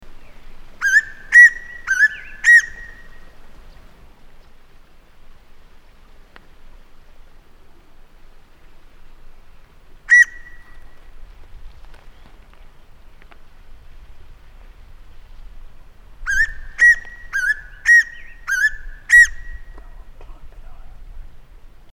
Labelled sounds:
Giant Laughingthrush (Ianthocincla maxima)
- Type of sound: song
- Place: Baxi Forest, nr RuoErGai, Sichuan, China
- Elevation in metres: 3200
- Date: 2012-05-27 08:00